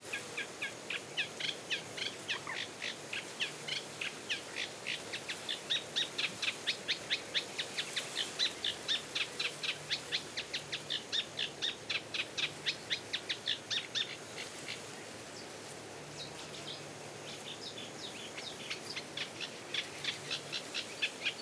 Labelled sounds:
Eurasian Reed Warbler (Acrocephalus scirpaceus)
- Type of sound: song
- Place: Arles, Bouches-du-Rhone, Provence-Alpes-Côte d'Azur, France
- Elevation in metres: 0
- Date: 2021-05-29 19:00